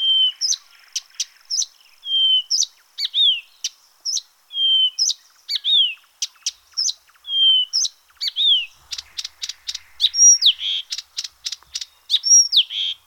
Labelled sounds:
Blyth's Reed Warbler (Acrocephalus dumetorum)